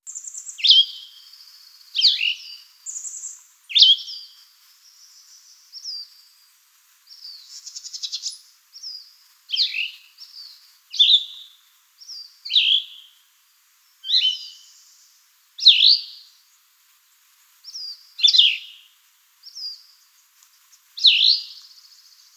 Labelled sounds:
Cassin's Vireo (Vireo cassinii)
- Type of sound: song
- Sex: male
- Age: adult
- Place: Elk Creek Lane Bridge, Gravelford, Coos County, Oregon, United States
- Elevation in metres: 20
- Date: 2021-04-27 10:05